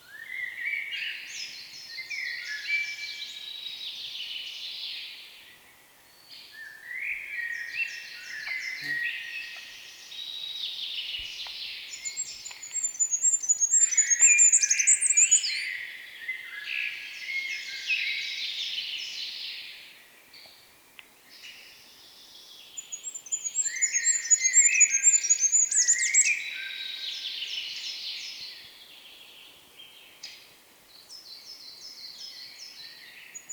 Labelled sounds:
Goldcrest (Regulus regulus)
- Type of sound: song